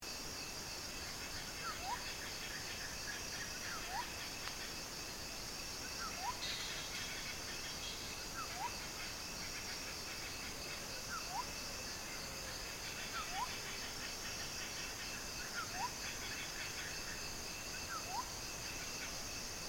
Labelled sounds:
Western Oriole (Oriolus brachyrynchus)
- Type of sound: song
- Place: Cavalla Forest, Grand Gedeh, Liberia
- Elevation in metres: 240
- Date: 2013-02-10 08:31
- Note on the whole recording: WAV file available